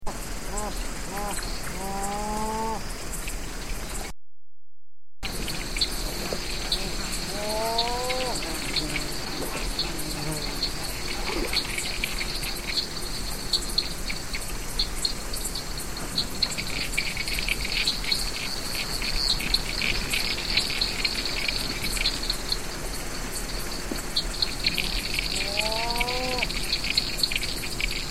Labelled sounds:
Rufescent Tiger Heron (Tigrisoma lineatum)
- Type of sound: call
- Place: Flor d'Oro, Noel Kempff Mercado NP, Santa Cruz, Bolivia
- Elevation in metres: 200
- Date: 1994-03-04 18:45
- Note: In marsh vegetation along and in the river. At dusk